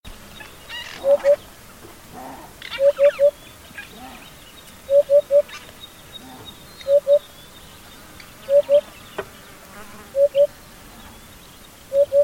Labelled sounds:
African Hoopoe (Upupa africana)
- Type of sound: call
- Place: Grahamstown, Western District, Eastern Cape, South Africa
- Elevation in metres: 360
- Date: 2015-11-01 00:30
- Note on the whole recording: Bird seen calling from the top of a Kiepersol tree in semi valley bushveld in spring